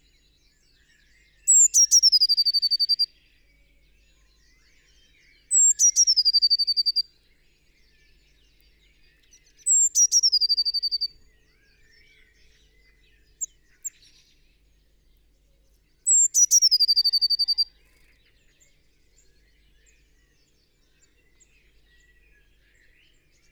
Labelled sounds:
Eurasian Blue Tit (Cyanistes caeruleus)